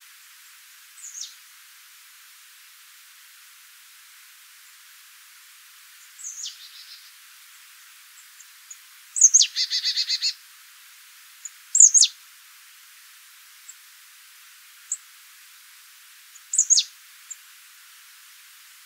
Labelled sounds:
Marsh Tit (Poecile palustris)
- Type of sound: alarm call, call
- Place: Siebentischwald, Augsburg, Bavarian Swabia, Bavaria, Germany
- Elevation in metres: 500
- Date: 2014-12-16 09:30
- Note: call + call during feeding - in mixed forest -- sound was trapped